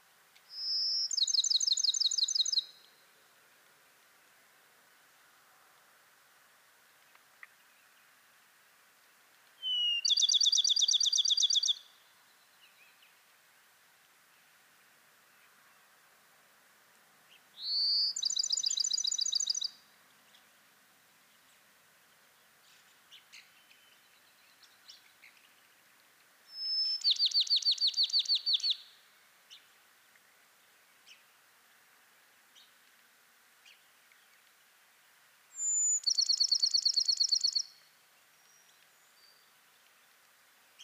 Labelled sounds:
Bachman's Sparrow (Peucaea aestivalis)
- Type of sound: song